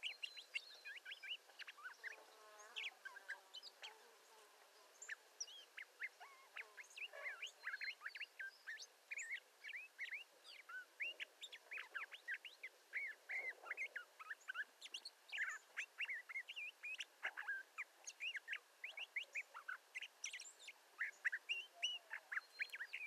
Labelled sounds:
Curve-billed Thrasher (Toxostoma curvirostre)
- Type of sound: whisper song